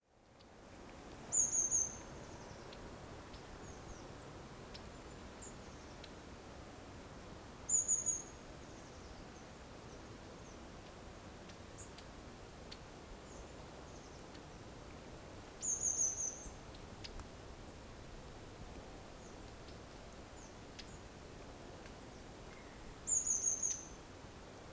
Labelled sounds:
Long-tailed Tit (Aegithalos caudatus)
- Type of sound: call
- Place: Naturpark Stromberg-Heuchelberg, Baden-Württemberg, Germany
- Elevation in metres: 300
- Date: 2016-12-03 13:00
- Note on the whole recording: Several birds foraging. 3 different types of calls. Edge of forest